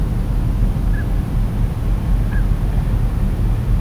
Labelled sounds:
Northern Pintail (Anas acuta)
- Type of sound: nocturnal flight call
- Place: Châlons-en-Champagne, Marne, Grand Est, France
- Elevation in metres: 80
- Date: 2020-04-02 01:00